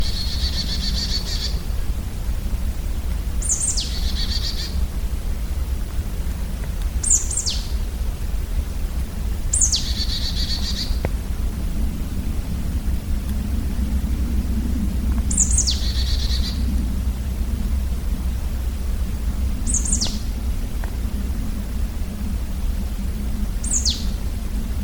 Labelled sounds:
Marsh Tit (Poecile palustris)
- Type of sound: call
- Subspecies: stagnatilis
- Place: Poland Kampinoski NP, Poland
- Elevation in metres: 50
- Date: 2011-10-02